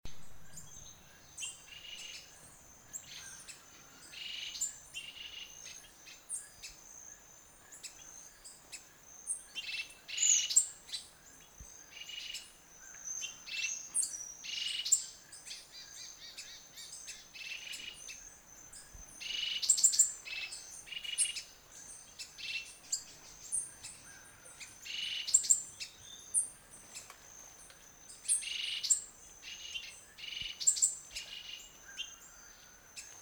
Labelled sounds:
Fulvous-vented Euphonia (Euphonia fulvicrissa)
- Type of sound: call, song
- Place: Altos del Torreón, Altos de Cerro Azul, Panama
- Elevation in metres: 800
- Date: 2011-08-27
- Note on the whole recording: Family group - various birds calling